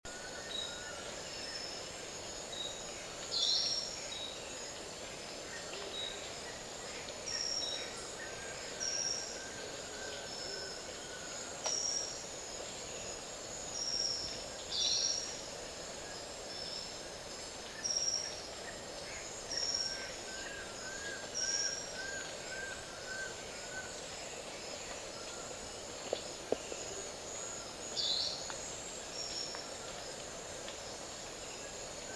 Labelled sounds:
Forest Elaenia (Myiopagis gaimardii)
- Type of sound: song
- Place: Bosque Chorro La Campana - Solano, Caqueta, Colombia
- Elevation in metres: 120
- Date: 2022-02-16 06:30